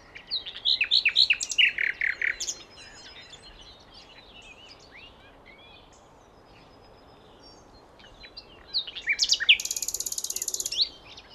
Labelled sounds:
Common Nightingale (Luscinia megarhynchos)
- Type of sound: song